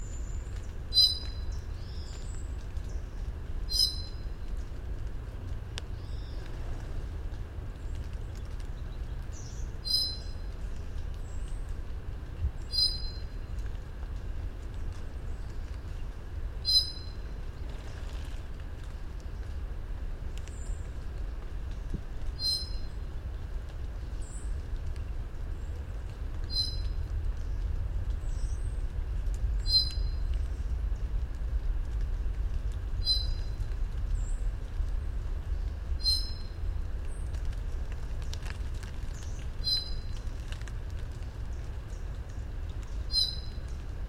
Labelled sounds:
Brown-backed Solitaire (Myadestes occidentalis)
- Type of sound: call
- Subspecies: oberholseri
- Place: Mex DF entrance Desierto de los Leones, Mexico
- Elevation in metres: 2900
- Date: 2016-11-01 08:00